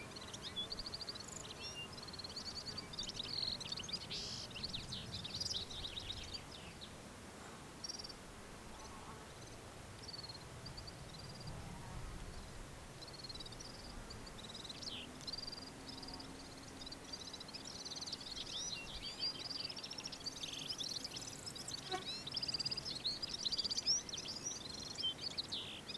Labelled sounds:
Red-fronted Serin (Serinus pusillus)
- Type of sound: song
- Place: Osmangazi, Bursa, Turkey
- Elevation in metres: 2100
- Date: 2010-06-19 12:45